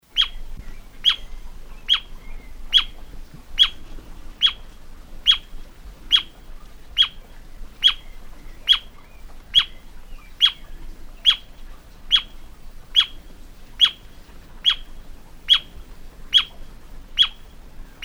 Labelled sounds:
Brasilia Tapaculo (Scytalopus novacapitalis)
- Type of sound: song
- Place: Serra da Canastra, Minas Gerais, Brazil
- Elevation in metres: 1500
- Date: 1998-10-21 15:00
- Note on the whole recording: in gallery woodland along dry stream in cerrado -after playback of pre-recorded tape - bird responded almost immediately, came running across ground to us, ran up some inclined branches and then started to sing incessantly, about 2.5m above ground